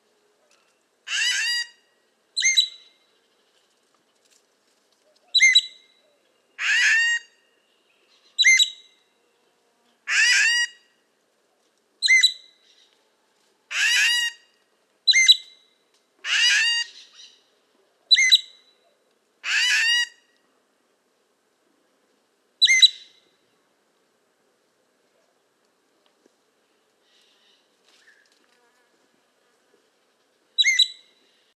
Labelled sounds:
Mexican Cacique (Cassiculus melanicterus)
- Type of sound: call